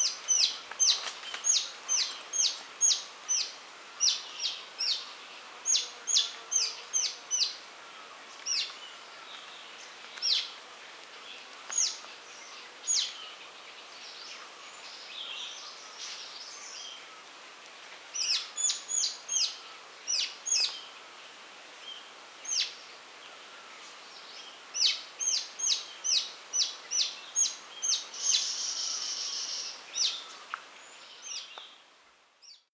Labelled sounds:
Mountain Bulbul (Ixos mcclellandii)
- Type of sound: call